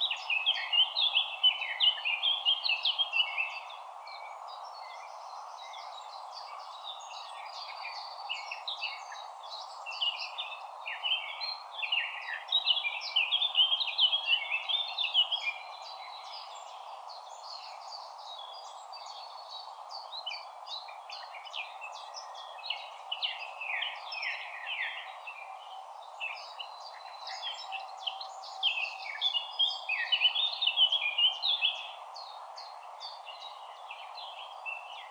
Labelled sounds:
Eurasian Blackcap (Sylvia atricapilla)
- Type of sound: song